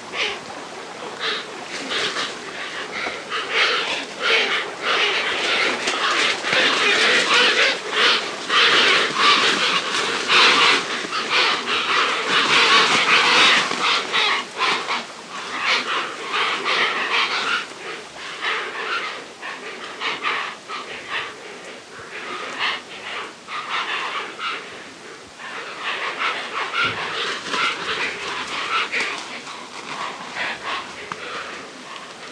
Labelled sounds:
Hoatzin (Opisthocomus hoazin)
- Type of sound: call